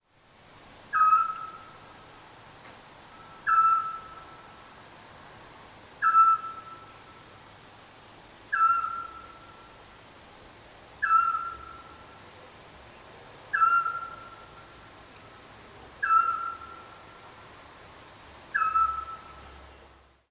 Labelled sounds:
Eurasian Scops Owl (Otus scops)
- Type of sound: song
- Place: Sant'Egidio alla Vibrata, TE, Italy
- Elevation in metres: 240
- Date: 2016-06-11 02:00
- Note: Singing from a pine in the town centre